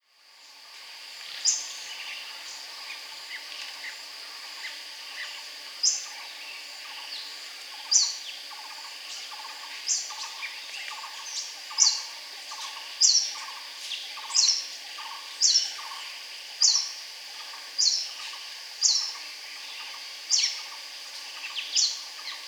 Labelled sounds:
Hume's Leaf Warbler (Phylloscopus humei)
- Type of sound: call
- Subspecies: mandellii
- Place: Phu Chi Dao, Wiang Kaen District, Chiang Rai, Thailand
- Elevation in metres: 1500
- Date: 2023-02-19 13:43